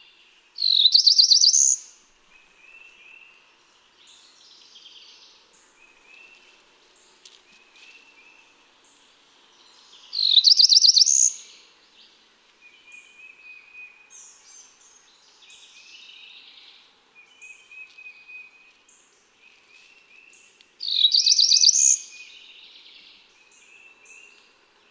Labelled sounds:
Cerulean Warbler (Setophaga cerulea)
- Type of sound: song